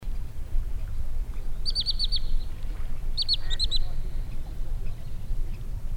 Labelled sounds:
Wood Sandpiper (Tringa glareola)
- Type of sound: flight call
- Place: Siemianówka Reservoir, Podlaskie Voivodeship, Poland
- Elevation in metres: 140
- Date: 2014-08-23 18:30